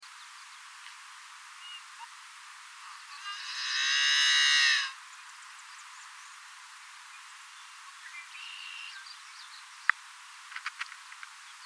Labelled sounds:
Yellow-headed Blackbird (Xanthocephalus xanthocephalus)
- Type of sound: call, song
- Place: Columbia-Shuswap B (near Revelstoke), Columbia-Shuswap, British Columbia, Canada
- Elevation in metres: 440
- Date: 2012-05-31 09:00